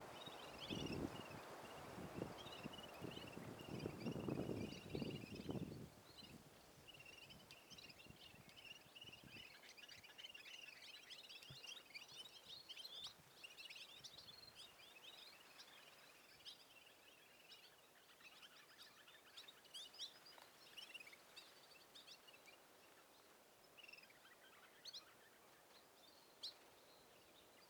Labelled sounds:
Yemen Linnet (Linaria yemenensis)
- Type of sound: call, flight call
- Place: Wadi Shora, Baljurashi, Al Bahah Province, Saudi Arabia
- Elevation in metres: 2000
- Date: 2021-09-24 17:30